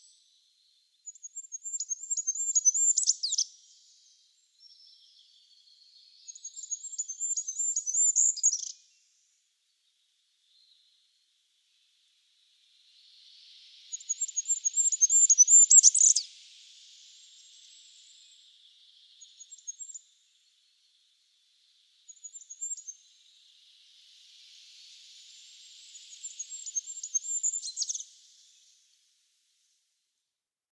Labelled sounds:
Goldcrest (Regulus regulus)
- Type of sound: song